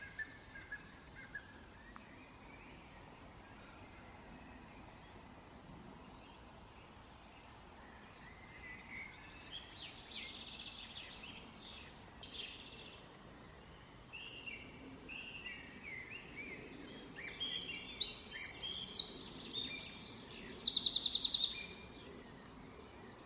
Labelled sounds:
Eurasian Wren (Troglodytes troglodytes)
- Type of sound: song